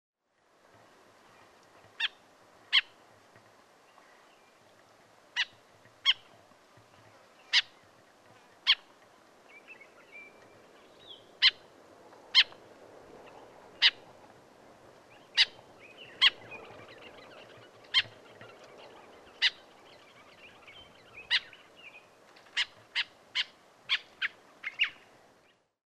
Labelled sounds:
White-browed Sparrow-Weaver (Plocepasser mahali)
- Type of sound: call
- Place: Omaruru area east, Namibia
- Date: 2016-11-11 12:00